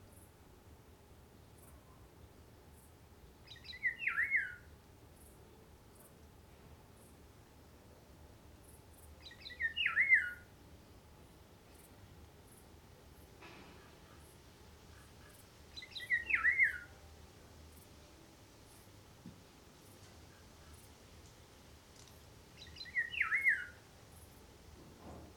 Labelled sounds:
Eurasian Golden Oriole (Oriolus oriolus)